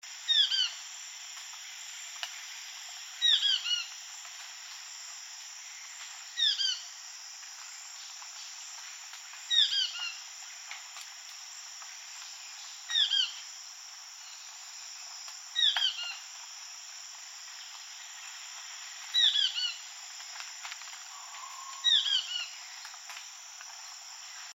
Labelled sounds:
Long-winged Antwren (Myrmotherula longipennis)
- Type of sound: call
- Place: Bagne des Ananmites - Montsinery-Tonnegrande, French Guiana
- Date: 2010-06-05 08:33